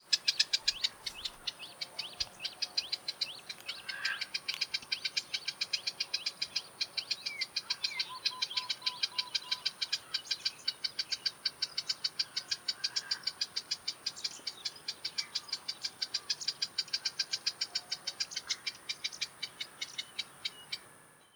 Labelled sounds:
Lanceolated Warbler (Locustella lanceolata)
- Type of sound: call
- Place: That Luang lake & fields, Vientiane Prefecture, Laos
- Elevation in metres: 170
- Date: 2023-12-01 06:45